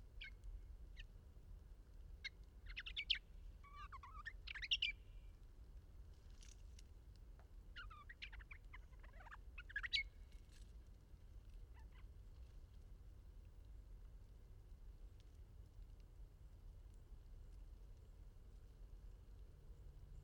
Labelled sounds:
Manchurian Bush Warbler (Horornis canturians)